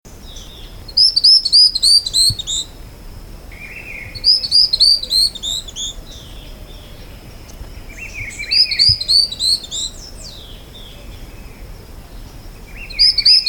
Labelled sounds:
Squamate Antbird (Myrmoderus squamosus)
- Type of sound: song
- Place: Fazenda Colorado, Londrina - PR, Brazil
- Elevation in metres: 600
- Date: 2011-06-25 10:27